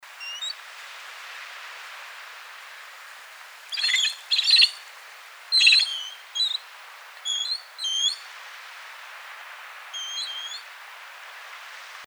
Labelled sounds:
Great Stone-curlew (Esacus recurvirostris)
- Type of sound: flight call
- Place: Modhva Beach, Gujarat, India
- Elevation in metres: 0
- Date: 2015-01-20 10:39